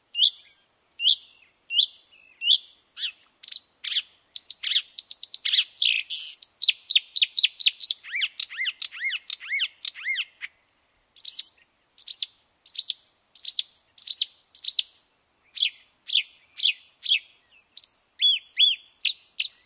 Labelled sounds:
Marsh Warbler (Acrocephalus palustris)